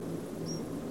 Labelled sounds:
European Pied Flycatcher (Ficedula hypoleuca)
- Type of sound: call, flight call, nocturnal flight call
- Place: Driel, Ausemsstraat (near Driel), Overbetuwe, Gelderland, Netherlands
- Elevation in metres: 10
- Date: 2020-08-26 02:20